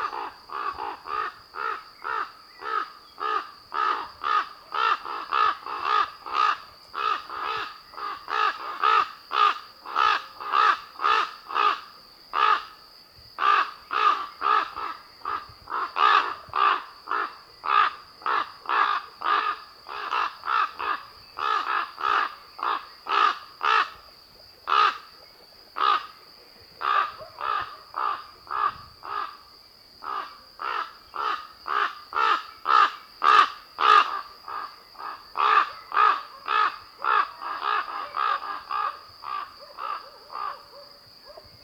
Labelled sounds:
Northern Raven (Corvus corax)
- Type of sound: call